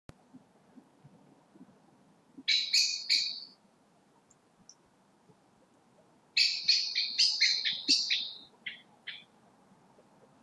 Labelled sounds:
Common Blackbird (Turdus merula)
- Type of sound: call
- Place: Dahme-Spreewald (near Heidesee), Brandenburg, Germany
- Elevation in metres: 40
- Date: 2015-09-09 06:10